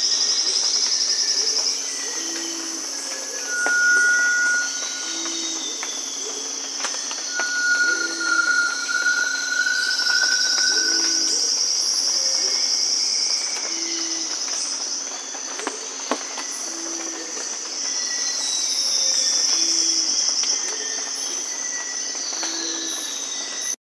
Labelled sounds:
Ruddy Quail-Dove (Geotrygon montana)
- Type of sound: song